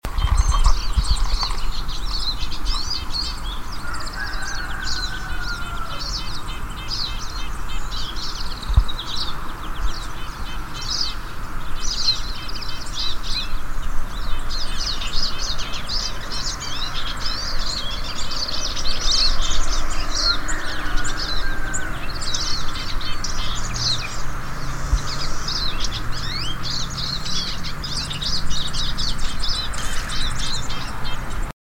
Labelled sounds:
Pine Siskin (Spinus pinus)
- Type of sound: song
- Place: Pedder Bay, Metchosin, Vancouver Island, BC, Canada
- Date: 2012-07-25 05:56